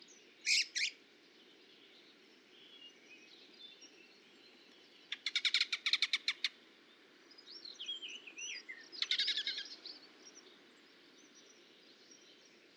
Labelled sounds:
Ring Ouzel (Turdus torquatus)
- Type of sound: call, flight call, takking calls
- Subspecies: alpestris
- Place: Le Reposoir, Haute-Savoie, Auvergne-Rhône-Alpes, France
- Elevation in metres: 1600
- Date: 2020-06-10 07:00